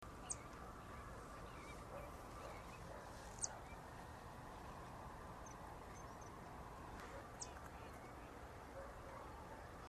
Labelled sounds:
Zitting Cisticola (Cisticola juncidis)
- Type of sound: call
- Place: Quinta da Rocha, Portimão, Faro, Portugal
- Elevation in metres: 10
- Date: 2019-08-22 07:52